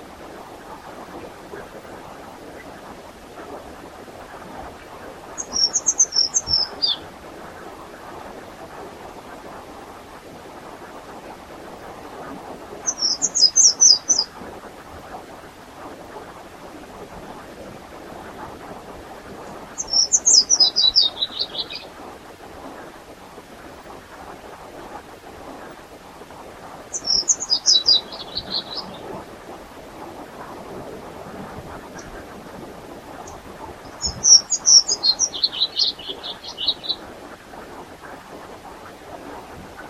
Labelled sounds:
Semicollared Flycatcher (Ficedula semitorquata)